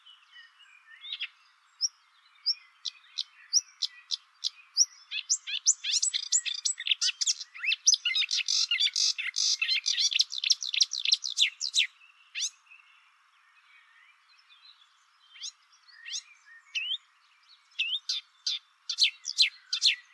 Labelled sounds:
Marsh Warbler (Acrocephalus palustris)
- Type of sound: song
- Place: Dahme-Spreewald (near Heidesee), Brandenburg, Germany
- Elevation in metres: 40
- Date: 2021-05-18 04:16